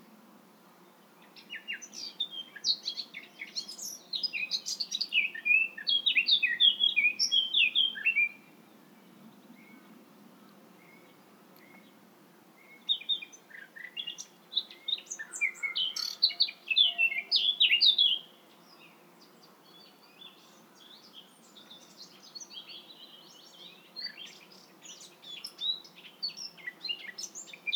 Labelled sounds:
Eurasian Blackcap (Sylvia atricapilla)
- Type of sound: song
- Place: Brandenburg (near Havelsee), Brandenburg, Germany
- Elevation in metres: 30
- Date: 2017-04-17 13:00